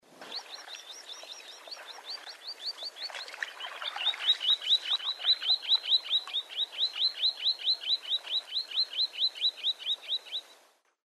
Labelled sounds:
Spotted Sandpiper (Actitis macularius)
- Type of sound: call
- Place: Padre Ramos, Nicaragua
- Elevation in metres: 25
- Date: 2004-09-25 9:00
- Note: Originally mistaken for Western Sandpiper